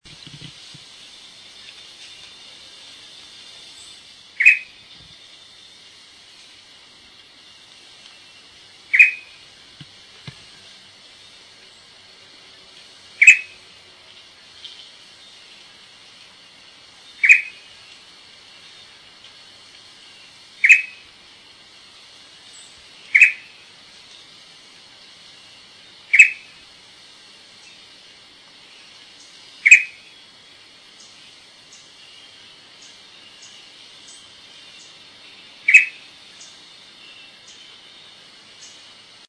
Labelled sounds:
Black-faced Antthrush (Formicarius analis)
- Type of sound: call
- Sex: female, male
- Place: Ocumare De La Costa De Oro, Aragua, Venezuela
- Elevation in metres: 1200
- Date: 2004-02-29 18:30
- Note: Calls of one bird around the main house (Rancho Grande). Identified by David Ascanio